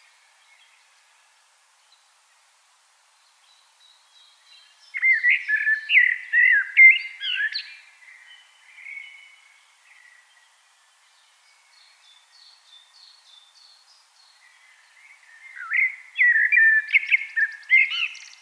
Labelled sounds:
Common Blackbird (Turdus merula)
- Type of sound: song